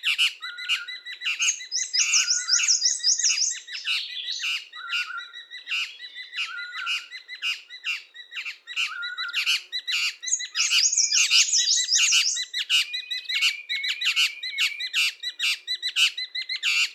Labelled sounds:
Chinese Babax (Pterorhinus lanceolatus)
- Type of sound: call